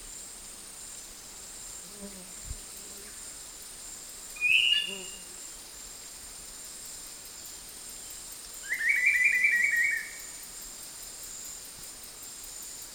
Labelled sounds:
Lawrence's Thrush (Turdus lawrencii)
- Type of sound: song